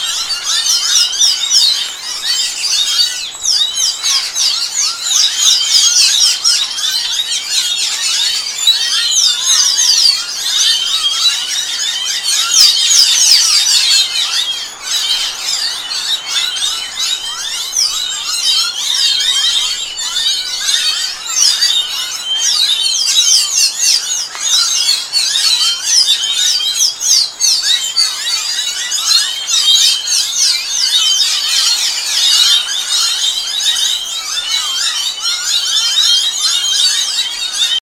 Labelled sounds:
Carib Grackle (Quiscalus lugubris)
- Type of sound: call